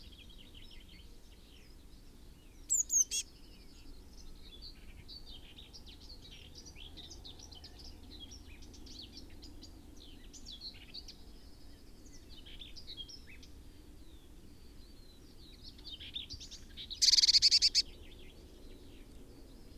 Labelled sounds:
Eurasian Blue Tit (Cyanistes caeruleus)
- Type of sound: call
- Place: Ryedale District (near Helperthorpe), North Yorkshire, England, United Kingdom
- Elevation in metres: 80
- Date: 2014-06-19 06:06